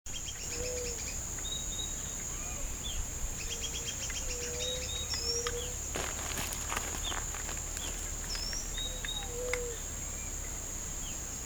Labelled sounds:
Trinidad Euphonia (Euphonia trinitatis)
- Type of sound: song
- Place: Colombia Coloso, Sucre, Montes de Maria, Colombia
- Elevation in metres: 300
- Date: 2011-08-08 08:00